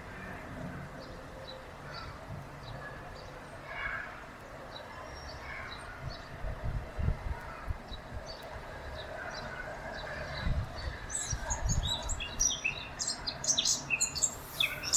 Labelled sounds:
Eurasian Blackcap (Sylvia atricapilla)
- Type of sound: song